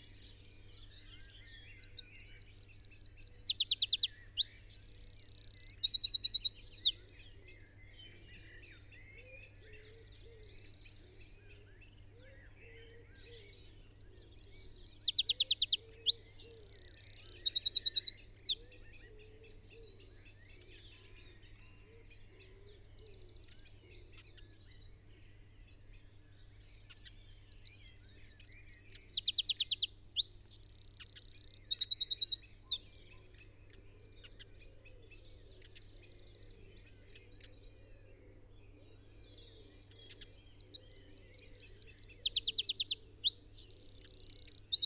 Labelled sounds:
Eurasian Wren (Troglodytes troglodytes)
- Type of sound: song